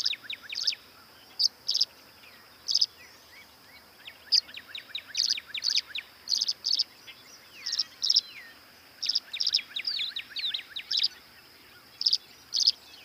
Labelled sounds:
Tree Swallow (Tachycineta bicolor)